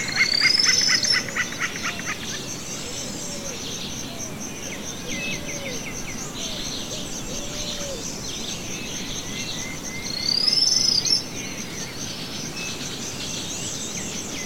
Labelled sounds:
Plain Inezia (Inezia inornata)
- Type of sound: song